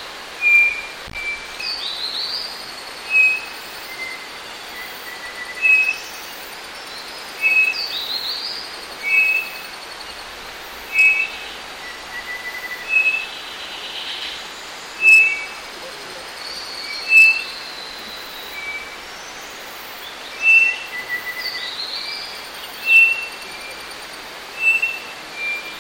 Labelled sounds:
Maroon-breasted Philentoma (Philentoma velata)